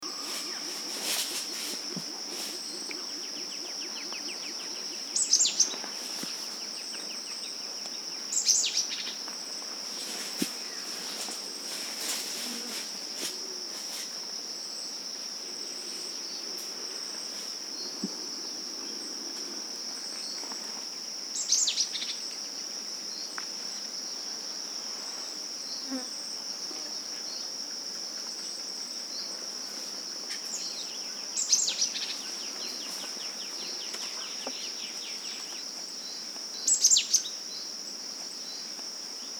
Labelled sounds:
Cinereous Tit (Parus cinereus)
- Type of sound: call, song
- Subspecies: cinereus
- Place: Pantar Island, near Baranusa, site 2, East Nusa Tenggara, Indonesia
- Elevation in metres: 20
- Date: 2013-10-18 09:00